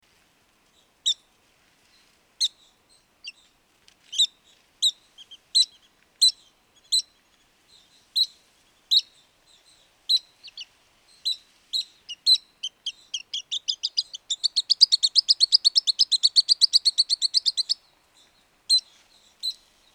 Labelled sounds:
Orange-banded Flycatcher (Nephelomyias lintoni)
- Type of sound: call, song
- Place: Acanama, Loja, Ecuador
- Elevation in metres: 3100
- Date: 2013-02-01 10:20
- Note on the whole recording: calls (and/or song?) in response to playback of XC120888 from a trio of birds moving independently of a flock